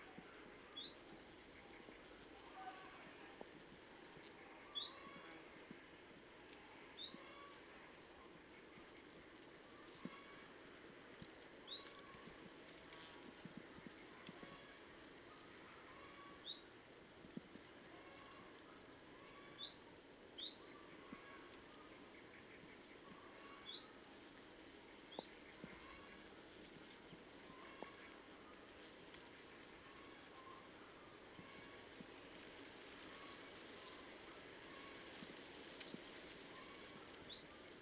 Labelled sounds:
Yellow-browed Warbler (Phylloscopus inornatus)
- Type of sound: call